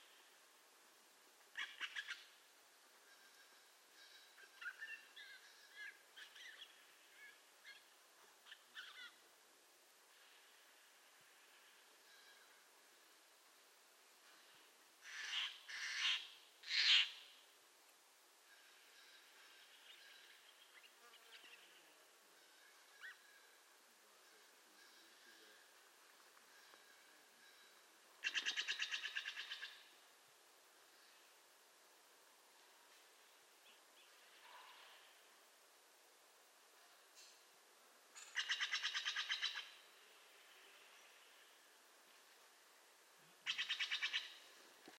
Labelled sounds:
Steller's Jay (Cyanocitta stelleri)
- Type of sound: call